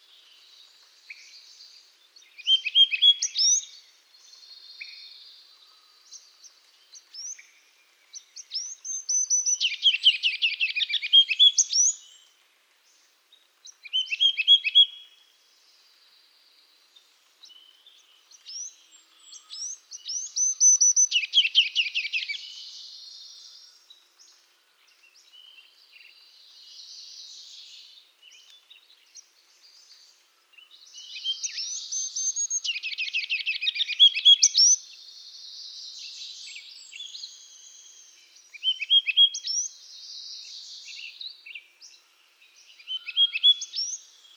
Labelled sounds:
Ruby-crowned Kinglet (Corthylio calendula)
- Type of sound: song